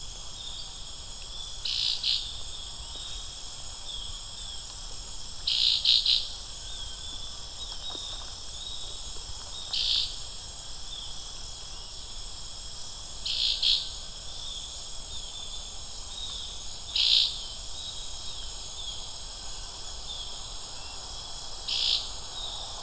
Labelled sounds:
Golden-sided Euphonia (Euphonia cayennensis)
- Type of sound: call
- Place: Presidente Figueiredo area, Amazonas, Brazil
- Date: 2006-07-18 09:00
- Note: ID certainty 100%. (Archiv. tape 392 side A track 4 seq. A)